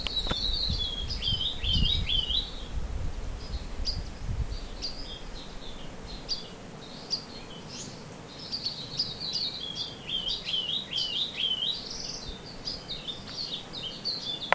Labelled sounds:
Annobon Paradise Flycatcher (Terpsiphone smithii)
- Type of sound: song
- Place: Coastal Path south from Hotel Annobon, Equatorial Guinea
- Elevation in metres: 150
- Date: 2016-10-24 08:30